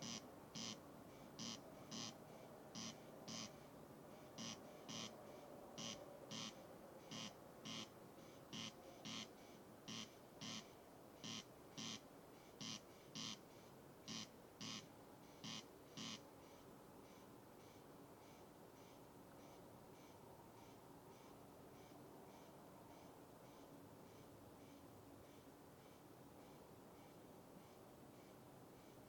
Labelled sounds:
Corn Crake (Crex crex)
- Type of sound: song